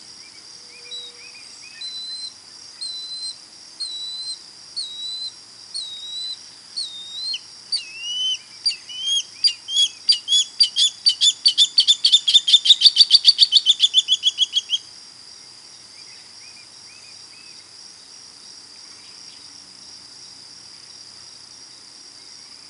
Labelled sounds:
Crescent-chested Puffbird (Malacoptila striata)